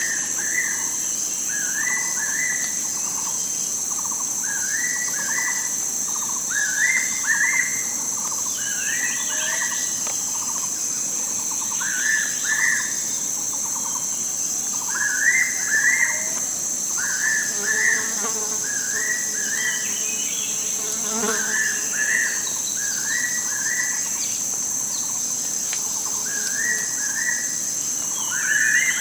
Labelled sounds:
Fairy Pitta (Pitta nympha)
- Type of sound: song
- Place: Linnei Township, Yunlin County, Taiwan
- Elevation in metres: 240
- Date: 2013-05-10 08:30